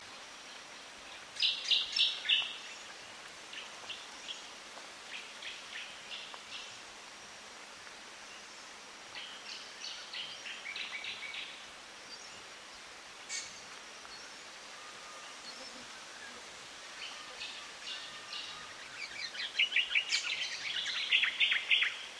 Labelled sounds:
Indonesian Honeyeater (Lichmera limbata)
- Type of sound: song
- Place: Subo, Apui, Alor, Indonesia
- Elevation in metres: 1000
- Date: 2009-12-06 08:00
- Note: Or L.indistincta